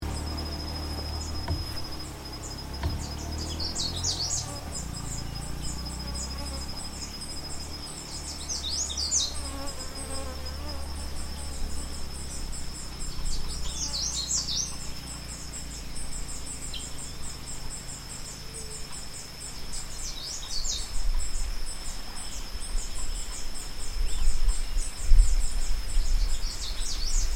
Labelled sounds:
Chestnut-capped Warbler (Basileuterus delattrii)
- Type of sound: song
- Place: Guaduas, Cundinamarca, Colombia
- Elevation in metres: 1300
- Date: 2017-02-13 08:30
- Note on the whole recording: Same individual as XC415874s. previously in the collection as XC379418